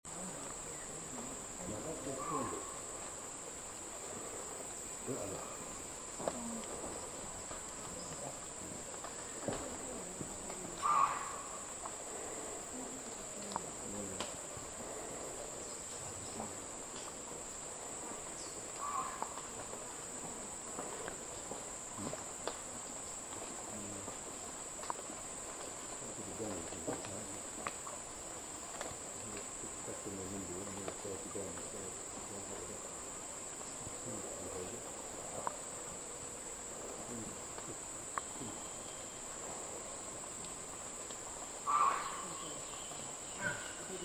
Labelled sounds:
Trumpet Manucode (Phonygammus keraudrenii)
- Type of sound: call
- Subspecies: jamesii
- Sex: male
- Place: Kiunga, North Fly, Western Province, Papua New Guinea
- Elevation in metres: 30
- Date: 2014-06-29 16:30
- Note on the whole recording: The usual retching display call of race jamesii, the male droops his wings, fluffs out and jerks as he calls from a prominent perch